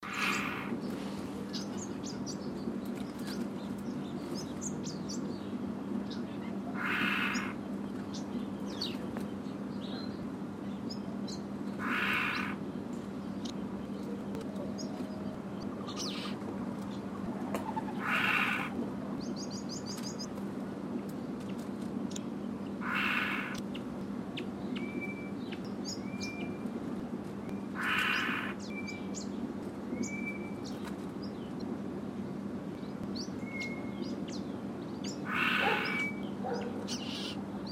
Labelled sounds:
African Hoopoe (Upupa africana)
- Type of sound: alarm call
- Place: Grahamstown, Western District, Eastern Cape, South Africa
- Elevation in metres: 600
- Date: 2019-01-15 07:00
- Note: African Hoopoe seen in a tree giving an alarm call for a Spotted Eagle-owl that was sitting in a lower branch on the tree. Have edited out the Speckled Mousebird alarm calls between the hoopoe's calls